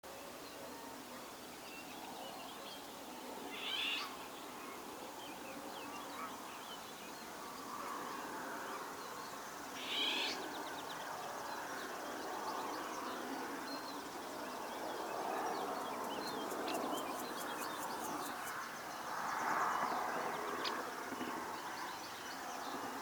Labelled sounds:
Eurasian Golden Oriole (Oriolus oriolus)
- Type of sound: alarm call, call
- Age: adult
- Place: Razdol'noe, Poretskiy Rayon, Chuvashia Republic, Russian Federation
- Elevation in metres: 130
- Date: 2023-07-08 06:00